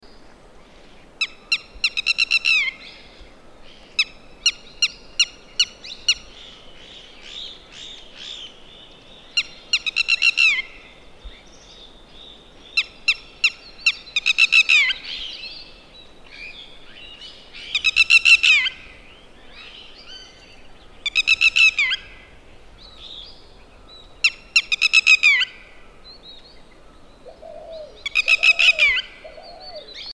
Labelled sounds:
Red-wattled Lapwing (Vanellus indicus)
- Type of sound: call
- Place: Sattal, India
- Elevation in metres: 1400
- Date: 2016-05-18 08:30